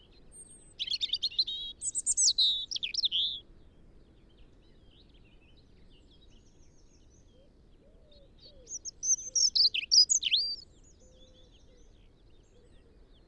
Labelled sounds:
European Robin (Erithacus rubecula)
- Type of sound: song